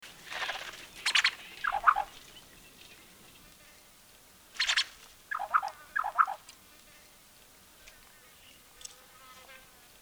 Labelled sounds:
White-crested Helmetshrike (Prionops plumatus)
- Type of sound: call
- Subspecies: cristatus
- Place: Dawa River, Ethiopia
- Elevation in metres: 750
- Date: 2015-01-05 07:00
- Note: a few quiet calls from one of three birds responding to playback of Pearl-spotted Owlet, in tall, dense thornscrub